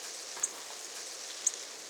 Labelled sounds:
Little Bunting (Emberiza pusilla)
- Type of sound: call
- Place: Argalant, Töv, Mongolia
- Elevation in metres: 1200
- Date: 2022-09-10 08:00